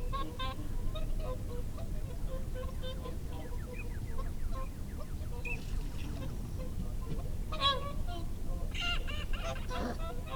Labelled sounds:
Whooper Swan (Cygnus cygnus)